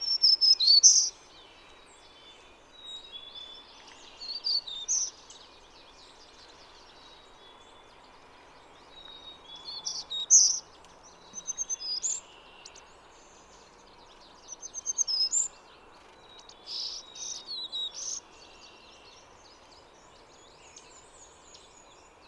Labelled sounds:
Black-throated Green Warbler (Setophaga virens)